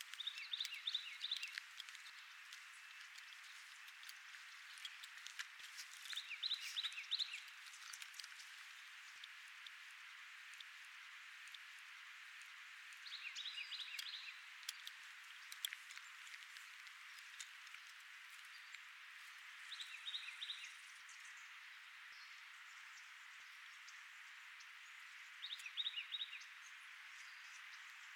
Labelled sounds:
Oak Titmouse (Baeolophus inornatus)
- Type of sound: song
- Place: Fallbrook, San Diego County, California, United States
- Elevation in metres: 110
- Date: 2016-02-18 15:00
- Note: Recording edited and spliced for clarity